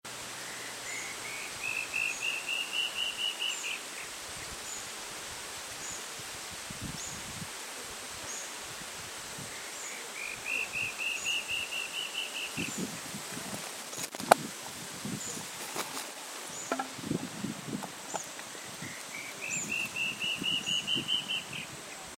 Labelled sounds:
Square-tailed Drongo-Cuckoo (Surniculus lugubris)
- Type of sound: song
- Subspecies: brachyurus
- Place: Palawan; near Sabang, Philippines
- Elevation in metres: 150
- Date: 2010-04-21
- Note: Previously published on AVoCet as AV10862. Certainty: 100%. ID determined by: not specifically indicated; recordist normally sees birds recorded and indicates if any question. GPS: estimate from Google Earth. could be calls